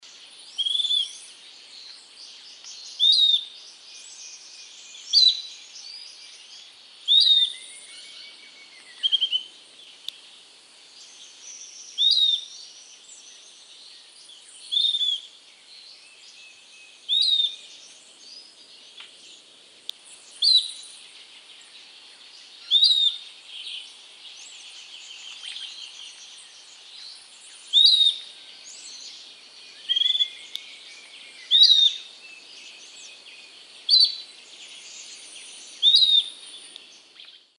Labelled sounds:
Piratic Flycatcher (Legatus leucophaius)
- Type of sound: song
- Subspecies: leucophaius
- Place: Ubatuba, SP. Corcovado, Brazil
- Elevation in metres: 40
- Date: 1994-11-26 08:40